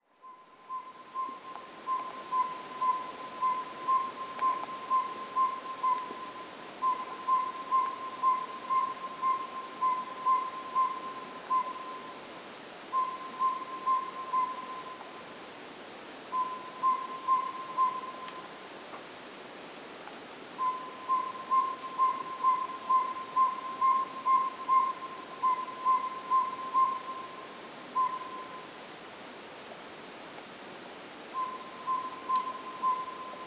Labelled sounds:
Northern Saw-whet Owl (Aegolius acadicus)
- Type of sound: song
- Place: Cardross 3, Cardigan, Prince Edward Island, Canada
- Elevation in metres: 30
- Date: 2022-03-06 05:07